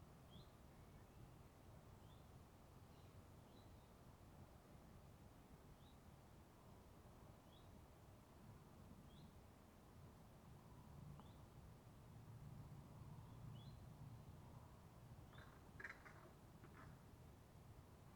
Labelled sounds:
Carrion Crow (Corvus corone)
- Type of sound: call